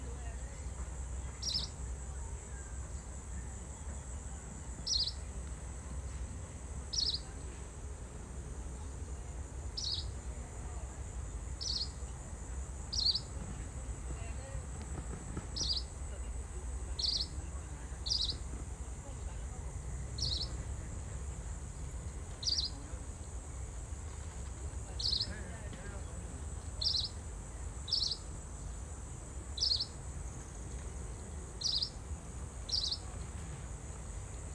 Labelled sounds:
Two-barred Warbler (Phylloscopus plumbeitarsus)
- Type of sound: call
- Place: East of Nandu River, Haikou, Hainan, China
- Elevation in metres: 10
- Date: 2022-12-10 17:42